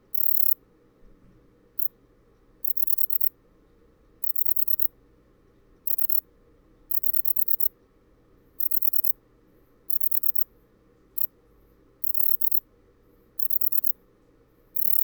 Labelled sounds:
Bicolorana bicolor
- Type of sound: calling song